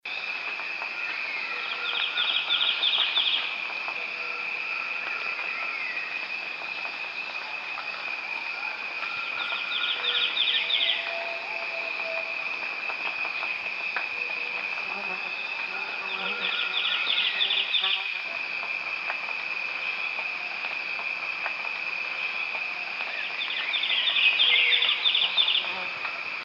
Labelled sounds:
Lemon-chested Greenlet (Hylophilus thoracicus)
- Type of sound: song
- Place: Rio Chandless, Parque Estadual Chandless, Manoel Urbano, Acre, Brazil
- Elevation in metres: 180
- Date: 2008-02-25 7:35
- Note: DCB 611-20